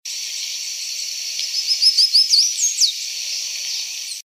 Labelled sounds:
Golden-crowned Warbler (Basileuterus culicivorus)
- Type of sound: song
- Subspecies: azarae
- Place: Reserva Ecológica Costanera Sur, Buenos Aires, Argentina
- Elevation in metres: 0
- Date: 2008-03-30